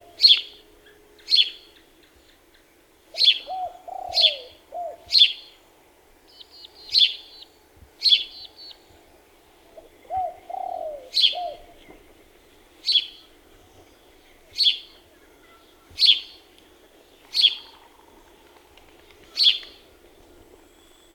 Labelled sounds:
House Sparrow (Passer domesticus)
- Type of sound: call
- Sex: male
- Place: Banksia Beach, Moreton Bay Regional, Queensland, Australia
- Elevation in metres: 10
- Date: 2016-12-29 06:30
- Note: Typical call. Landscaped area bordering golf course